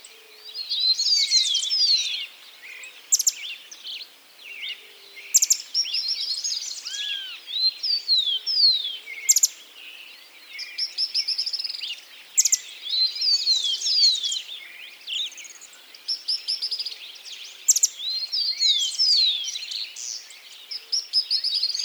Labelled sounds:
White-bellied Tyrannulet (Serpophaga munda)
- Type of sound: song